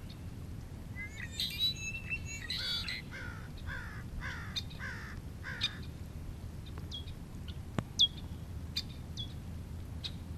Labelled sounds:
Red-winged Blackbird (Agelaius phoeniceus)
- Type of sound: song